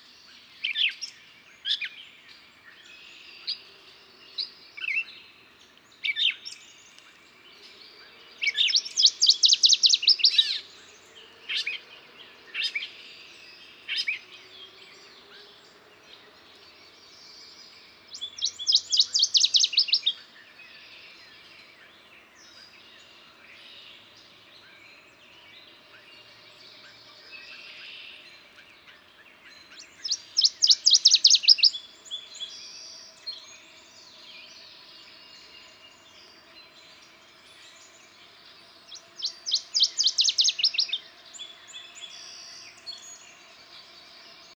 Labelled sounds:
Northern Waterthrush (Parkesia noveboracensis)
- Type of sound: song